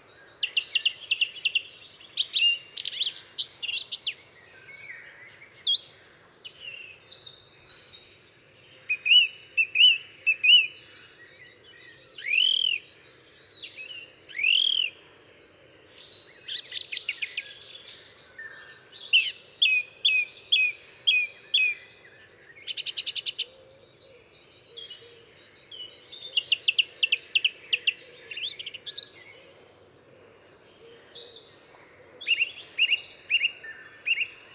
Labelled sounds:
Song Thrush (Turdus philomelos)
- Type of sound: song